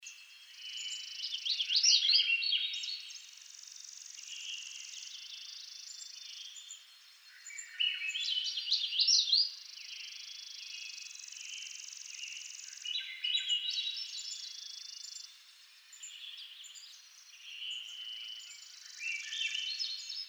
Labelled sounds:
Magnolia Warbler (Setophaga magnolia)
- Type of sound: song
- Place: Beaver Lake Recreation Site, Liard Highway Km 10, British Columbia, Canada
- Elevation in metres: 550
- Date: 2014-06-15 03:09